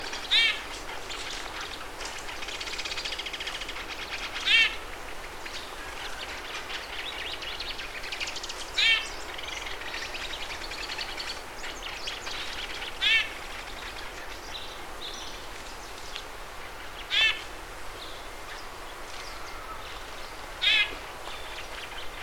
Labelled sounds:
Black-vented Oriole (Icterus wagleri)
- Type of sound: call
- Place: Monte Alban, Oaxaca, Mexico
- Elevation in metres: 1500
- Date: 2001-03-13 09:30
- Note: ID certainty 100%. (Archiv. tape 122 side A track 23 seq. A)